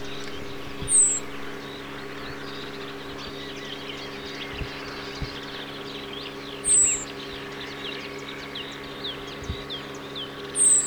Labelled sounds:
Yellowhammer (Emberiza citrinella)
- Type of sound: call
- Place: Gedser, Sewage plant and pump station on Søndre Boulvard, Denmark
- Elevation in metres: 6
- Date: 2013-06-08 04:25